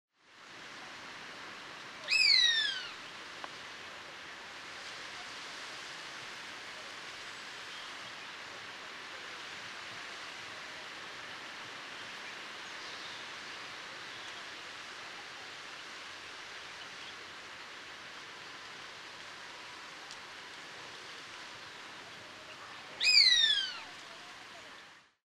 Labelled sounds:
Lizard Buzzard (Kaupifalco monogrammicus)
- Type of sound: call
- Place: Kombo Central, West Coast Region, Gambia
- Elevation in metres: 20
- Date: 2018-06-17 09:00
- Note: Intervals shortened